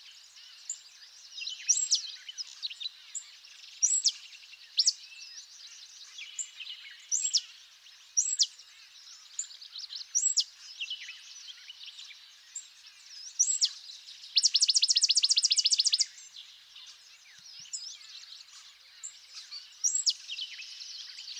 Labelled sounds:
Bridled Sparrow (Peucaea mystacalis)
- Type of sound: song